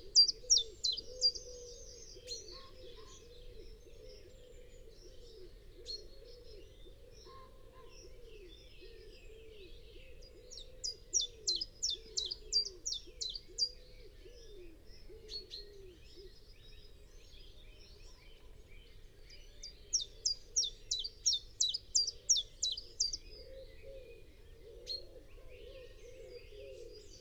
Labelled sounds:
Common Chiffchaff (Phylloscopus collybita)
- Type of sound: song